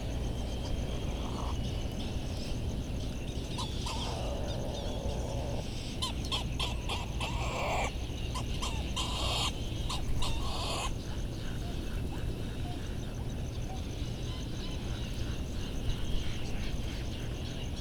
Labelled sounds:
Bonin Petrel (Pterodroma hypoleuca)